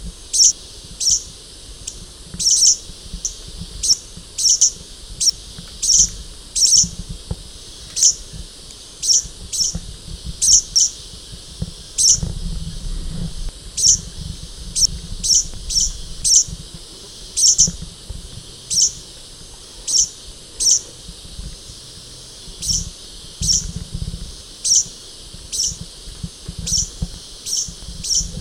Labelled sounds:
Long-billed Hermit (Phaethornis longirostris)
- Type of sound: song